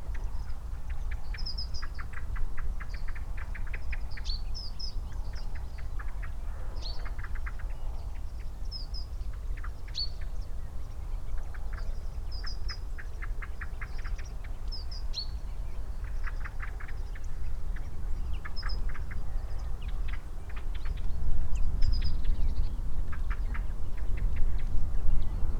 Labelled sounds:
Common Blackbird (Turdus merula)